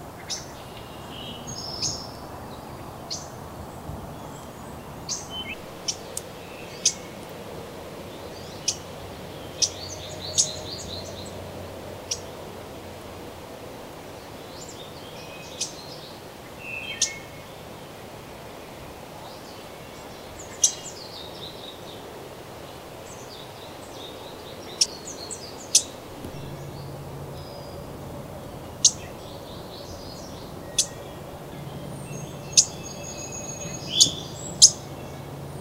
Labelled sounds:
Mourning Warbler (Geothlypis philadelphia)